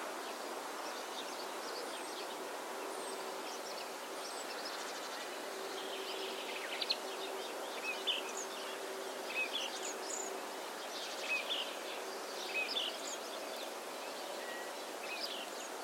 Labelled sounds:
Eurasian Blackcap (Sylvia atricapilla)
- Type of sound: imitation, song, mimicry/imitation
- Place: Rönsberg, Schlins, Feldkirch, Vorarlberg, Austria
- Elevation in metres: 550
- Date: 2020-04-05